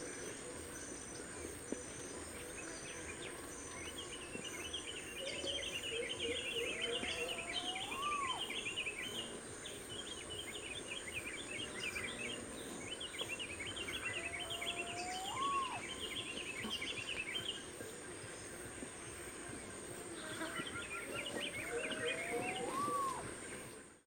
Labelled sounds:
White-crested Hornbill (Horizocerus albocristatus)
- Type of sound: song